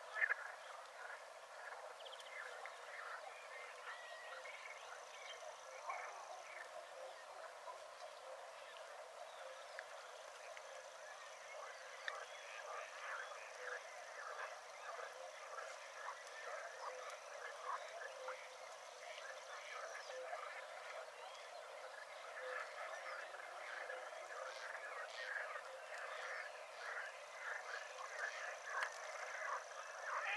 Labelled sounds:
Corn Crake (Crex crex)
- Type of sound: song